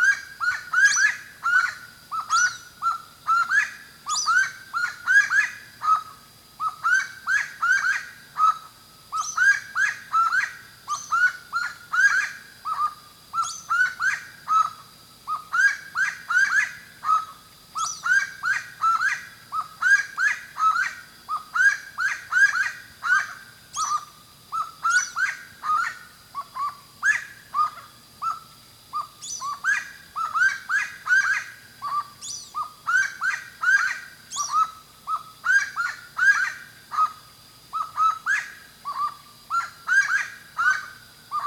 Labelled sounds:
Slaty-breasted Wood Rail (Aramides saracura)
- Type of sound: ID certainty 100%. (Archiv. tape 323 side B track 27 seq. A)